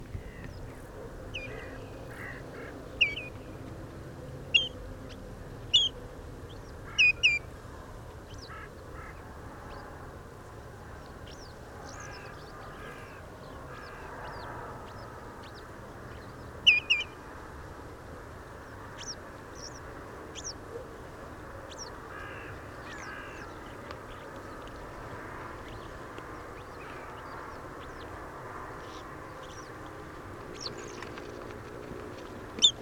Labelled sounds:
Common Greenshank (Tringa nebularia)
- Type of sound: call, flight call
- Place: Vendeuvre-du-Poitou, Vienne, Nouvelle-Aquitaine, France
- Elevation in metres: 100
- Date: 2016-08-25 20:00